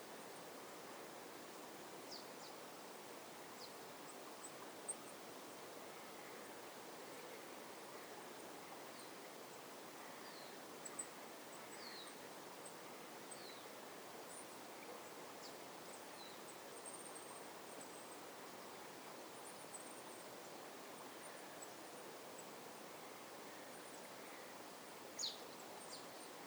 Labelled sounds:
Marsh Tit (Poecile palustris)
- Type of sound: call